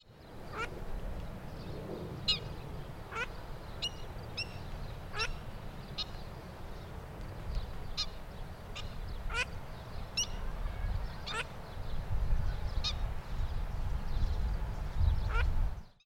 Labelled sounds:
Eurasian Teal (Anas crecca)
- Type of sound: call
- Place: Saadiyat Beach Golf Club, Abu Dhabi, United Arab Emirates
- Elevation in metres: 0
- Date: 2019-11-06 17:30